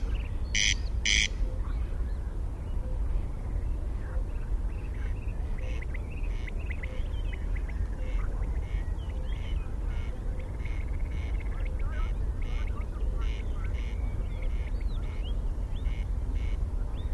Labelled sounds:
Corn Crake (Crex crex)
- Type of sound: song